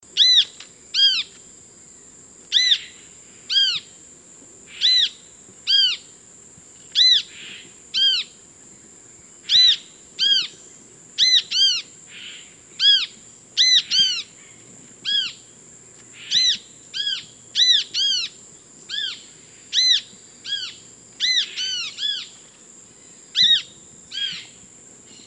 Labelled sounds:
Amazonian Streaked Antwren (Myrmotherula multostriata)
- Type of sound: call
- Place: R’o Yanayacu area near Muyuna lodge, Loreto, Peru
- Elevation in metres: 90
- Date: 2015-05-26 15:30